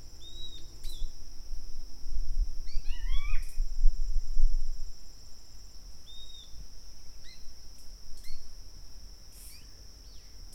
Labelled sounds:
Spectacled Thrush (Turdus nudigenis)
- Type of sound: call